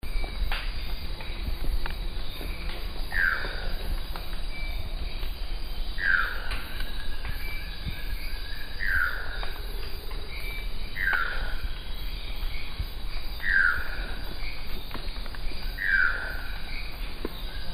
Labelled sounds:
Channel-billed Toucan (Ramphastos vitellinus)
- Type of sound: song
- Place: Porto Velho, Rondônia, Brazil
- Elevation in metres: 100
- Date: 2011-10-11 08:30